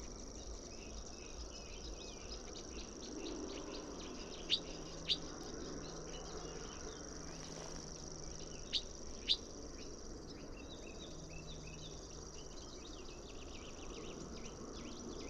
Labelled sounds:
Marsh Warbler (Acrocephalus palustris)